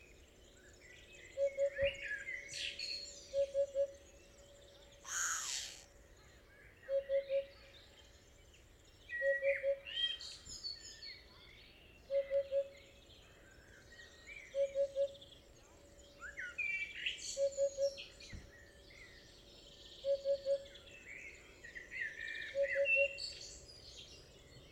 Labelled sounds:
Eurasian Hoopoe (Upupa epops)
- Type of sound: song
- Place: Oberrotweil, Kaiserstuhl, Freiburg, Baden-Württemberg, Germany
- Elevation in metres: 240
- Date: 2018-05-11 07:51